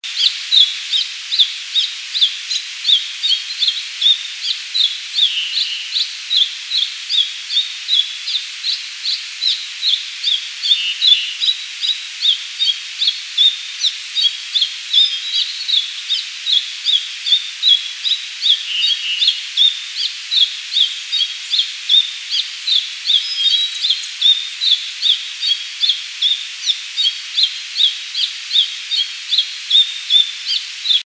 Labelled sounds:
Mountain Thrush (Turdus plebejus)
- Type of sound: call
- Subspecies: plebejus
- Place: Los Quetzales Ecolodge, Chirique Province, Panama., Panama
- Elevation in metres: 2200
- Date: 2010-04-18